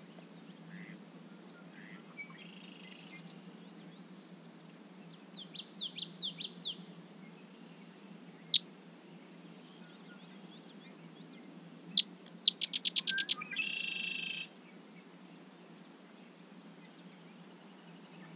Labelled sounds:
Sedge Wren (Cistothorus stellaris)
- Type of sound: song